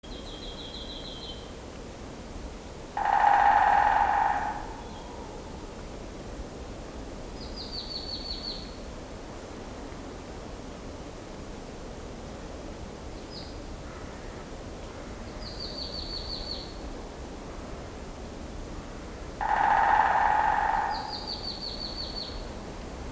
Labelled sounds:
White-backed Woodpecker (Dendrocopos leucotos)
- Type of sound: drumming
- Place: Khasansky District, Primorsky Krai, Russian Federation
- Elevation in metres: 60
- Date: 2016-04-13 08:30